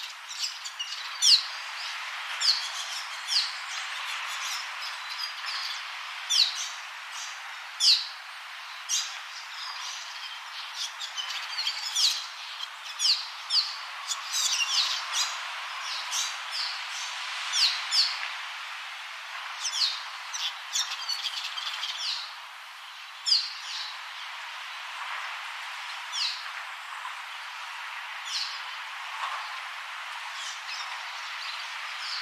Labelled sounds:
Cave Swallow (Petrochelidon fulva)
- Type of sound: call